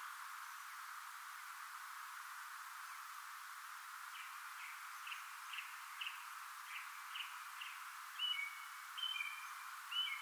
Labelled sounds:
Song Thrush (Turdus philomelos)
- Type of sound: song